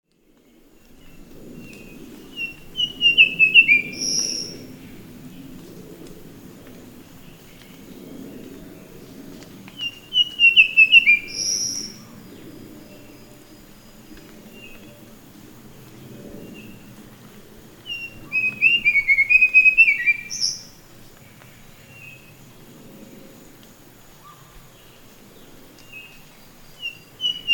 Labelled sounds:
Pale Blue Flycatcher (Cyornis unicolor)
- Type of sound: song
- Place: Mang Den, Vietnam
- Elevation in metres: 1250